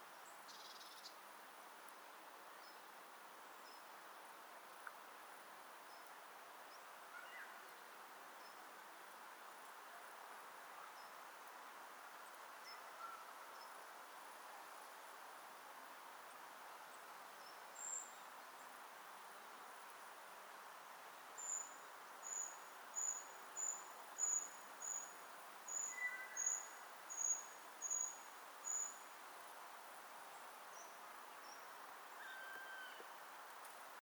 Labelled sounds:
Eurasian Treecreeper (Certhia familiaris)
- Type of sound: call